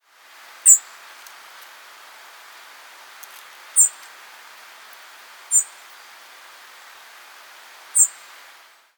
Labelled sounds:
European Robin (Erithacus rubecula)
- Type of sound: call
- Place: Genova, Città Metropolitana di Genova, Liguria, Italy
- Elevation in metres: 10
- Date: 2021-01-15 13:17